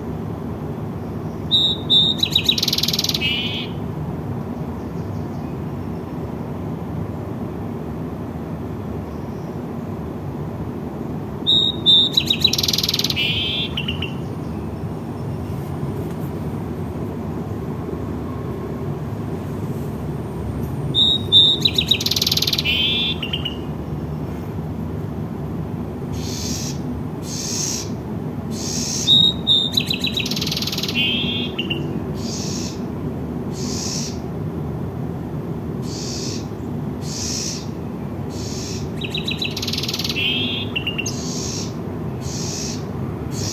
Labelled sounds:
Song Sparrow (Melospiza melodia)
- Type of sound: song